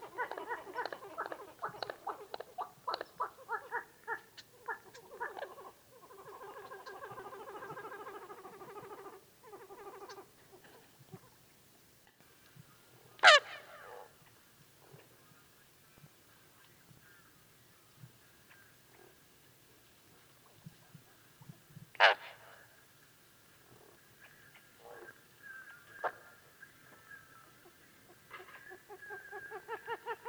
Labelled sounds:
Pied-billed Grebe (Podilymbus podiceps)